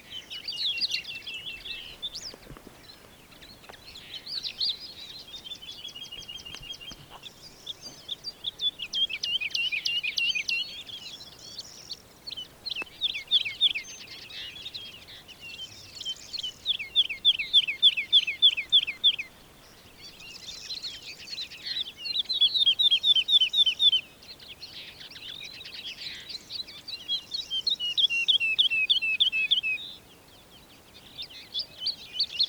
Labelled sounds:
Woodlark (Lullula arborea)
- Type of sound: song